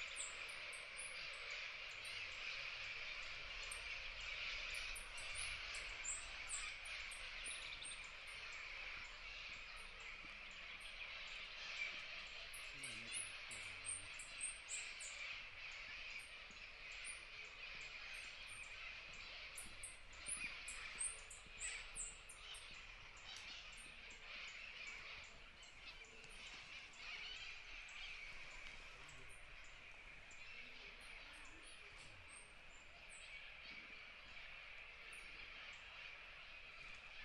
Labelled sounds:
Mitred Parakeet (Psittacara mitratus)
- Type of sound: call